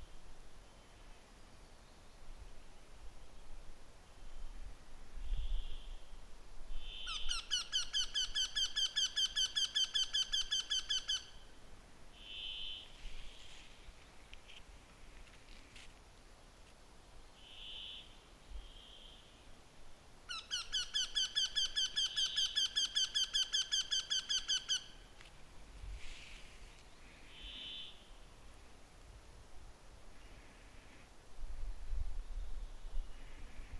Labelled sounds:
Eurasian Wryneck (Jynx torquilla)
- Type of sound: song